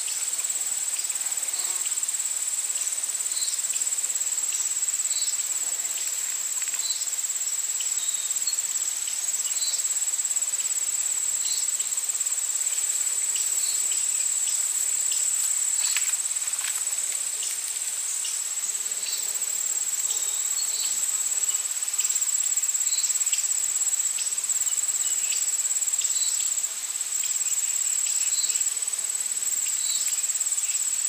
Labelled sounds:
Warbling Vireo (Vireo gilvus)
- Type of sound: call